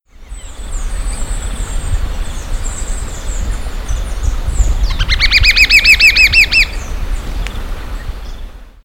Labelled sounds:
Green-backed Becard (Pachyramphus viridis)
- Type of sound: song
- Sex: male
- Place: Monte Verde, Camanducaia, Minas Gerais State, Brazil
- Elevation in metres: 1600
- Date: 2007-08-25 09:00